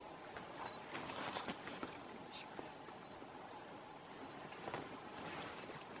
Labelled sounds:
Masked Mountain Tanager (Tephrophilus wetmorei)
- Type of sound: song
- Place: Paramo Bordoncillo Santiago, Putumayo, Colombia
- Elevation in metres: 3500
- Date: 2016-01-20 12:00